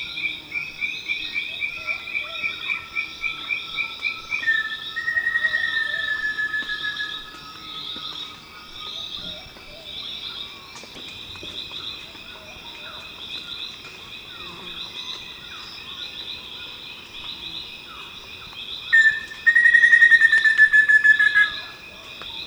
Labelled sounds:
Black-faced Antthrush (Formicarius analis)
- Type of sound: song